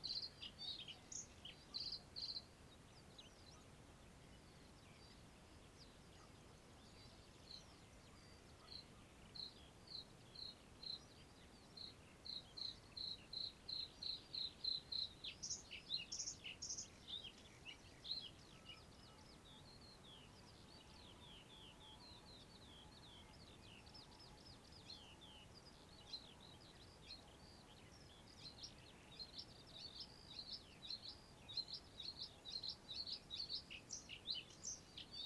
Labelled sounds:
Bluethroat (Luscinia svecica)
- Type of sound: song